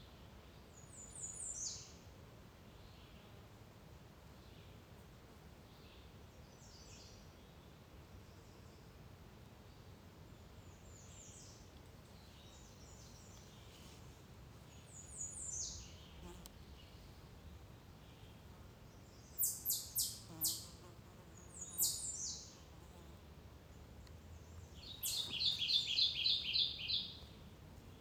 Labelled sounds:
Kentucky Warbler (Geothlypis formosa)
- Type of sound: song